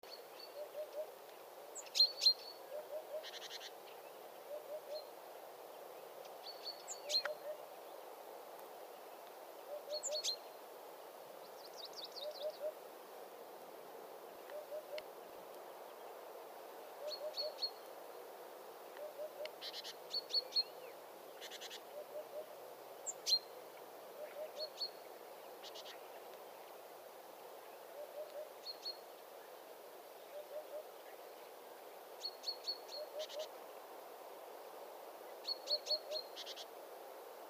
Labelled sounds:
Great Tit (Parus major)
- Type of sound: call
- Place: campos de hernán perea, sierra de segura, jaén, andalucía, Spain
- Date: 2017-03-25
- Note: Grabado en una altiplanicie donde se alternan bosquetes de pinos con zonas rocosas provistas de matorral de montaña y prados